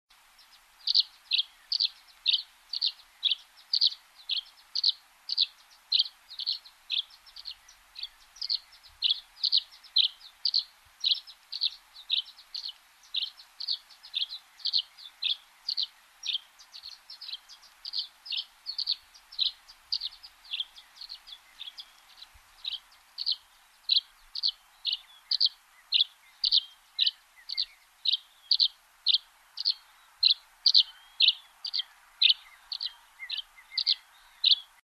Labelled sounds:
Tree Swallow (Tachycineta bicolor)
- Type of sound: dawn song
- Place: Rocky Mountain National Park, CO, United States
- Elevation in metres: 2700
- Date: 2009-07-01 04:45